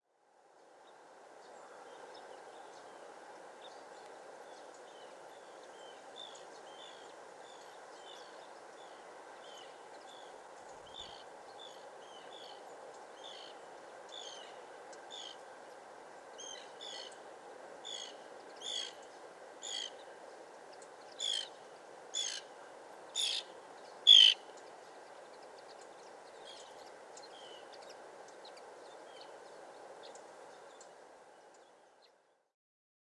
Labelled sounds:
Arctic Tern (Sterna paradisaea)
- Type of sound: nocturnal flight call
- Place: Landsort, Nynäshamn Municipality, Stockholms län, Sweden
- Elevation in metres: 10
- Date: 2021-08-02 05:00